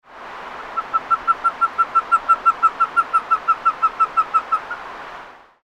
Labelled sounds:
Pacific Pygmy Owl (Glaucidium peruanum)
- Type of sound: song
- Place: Llahuar Lodge, Colca Canyon, Peru
- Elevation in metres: 2100
- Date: 2016-12-10